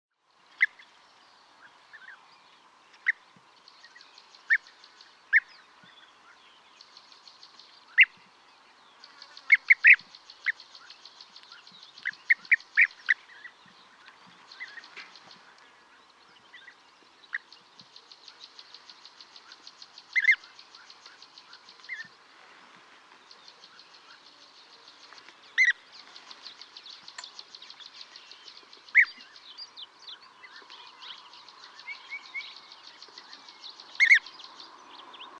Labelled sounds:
European Bee-eater (Merops apiaster)
- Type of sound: call
- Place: Den Berg, Clanwilliam, Western Cape, South Africa
- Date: 2017-09-23 10:30